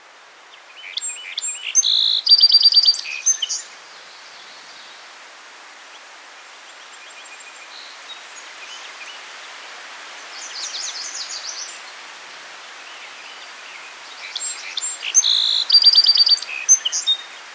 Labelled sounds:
Song Sparrow (Melospiza melodia)
- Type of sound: song